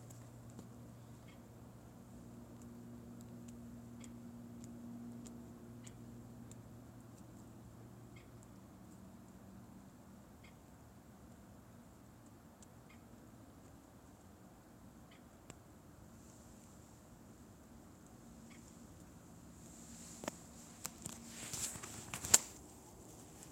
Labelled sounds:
Common Moorhen (Gallinula chloropus)
- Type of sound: call